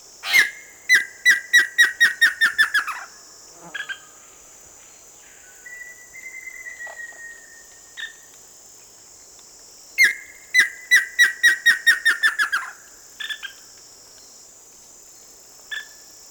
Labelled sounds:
White-lined Antbird (Myrmoborus lophotes)
- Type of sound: song